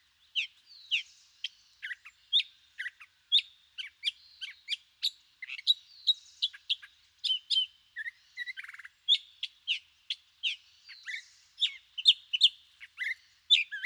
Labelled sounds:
Ocellated Thrasher (Toxostoma ocellatum)